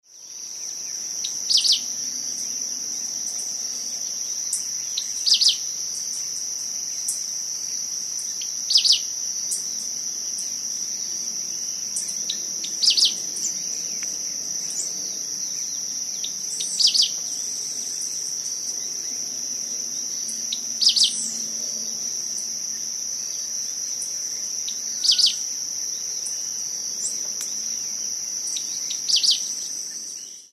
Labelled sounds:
Wedge-tailed Grass Finch (Emberizoides herbicola)
- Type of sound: song
- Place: Reserva Natural Cauquitá, Colombia
- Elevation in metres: 1100
- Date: 2019-03-28 07:00